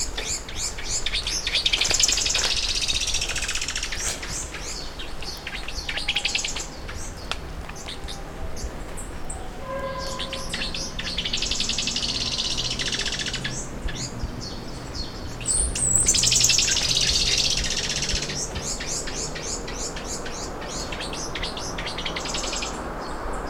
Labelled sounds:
Tepui Brushfinch (Atlapetes personatus)
- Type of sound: song
- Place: La Escalera - Canaima National Park - Venezuela, Venezuela
- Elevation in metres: 1400
- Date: 2017-01-29 17:00